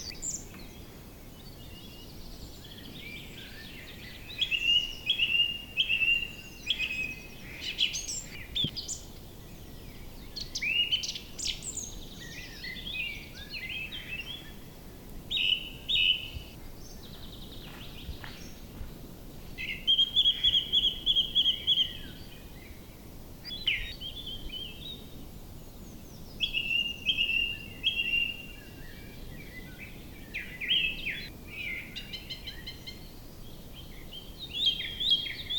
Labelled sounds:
Song Thrush (Turdus philomelos)
- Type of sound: song